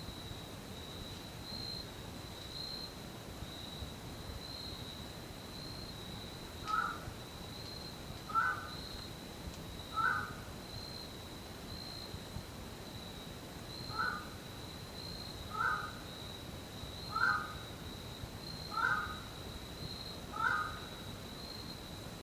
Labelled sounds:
Highland Tinamou (Nothocercus bonapartei)
- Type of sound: song